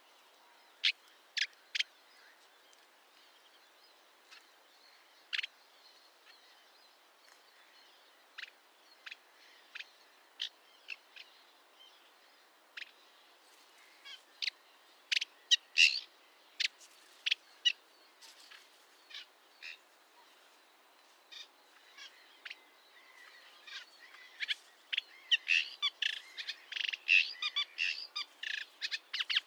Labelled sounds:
Eurasian Reed Warbler (Acrocephalus scirpaceus)
- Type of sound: song